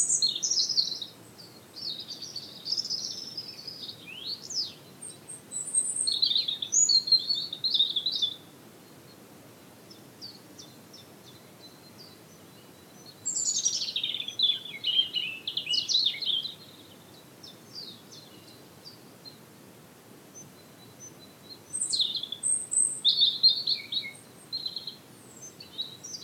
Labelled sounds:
European Robin (Erithacus rubecula)